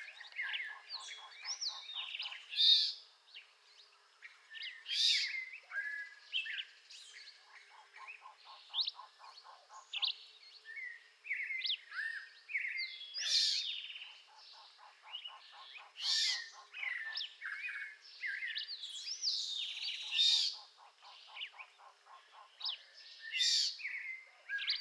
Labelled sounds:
Yellow-green Vireo (Vireo flavoviridis)
- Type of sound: call